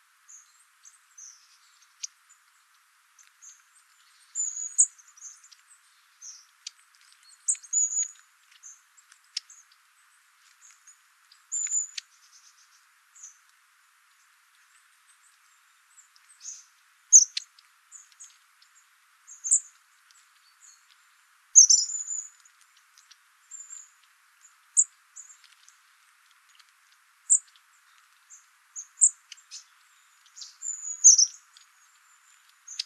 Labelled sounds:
Long-tailed Tit (Aegithalos caudatus)